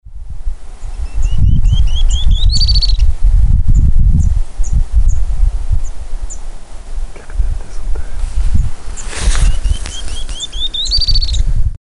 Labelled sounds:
Perija Thistletail (Asthenes perijana)
- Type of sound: song
- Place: Sabana Rubia, Perijá, mpio. Manaure, depto. Cesar, Colombia
- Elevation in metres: 2900
- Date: 2019-08-11 06:30